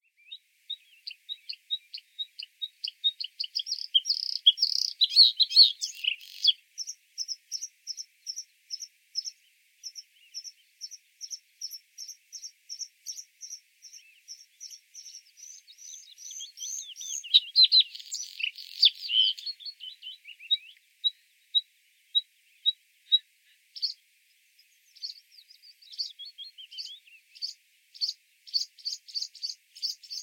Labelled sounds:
Bluethroat (Luscinia svecica)
- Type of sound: song
- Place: Fiel-Sued, Dithmarschen, Schleswig-Holstein, Germany
- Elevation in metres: 1
- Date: 2011-04-17
- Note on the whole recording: in degenerated bog with shrubs. Same spec. as XC79656